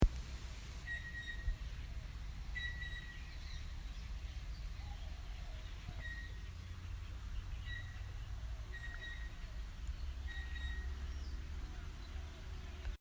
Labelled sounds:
Chestnut-winged Cuckoo (Clamator coromandus)
- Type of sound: song
- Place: Kinmen Botanical Garden, Kinmen, Taiwan
- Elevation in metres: 80
- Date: 2016-05-26 10:30